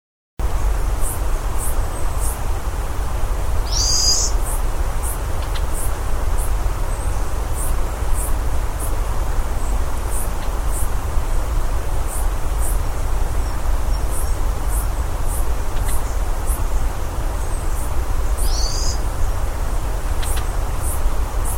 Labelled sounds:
White-banded Tyrannulet (Mecocerculus stictopterus)
- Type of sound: song
- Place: La Libertad, Cañar, Ecuador
- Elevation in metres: 3000
- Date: 2002-08-10 18:00
- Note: Bird not seen. ID by Dan Lane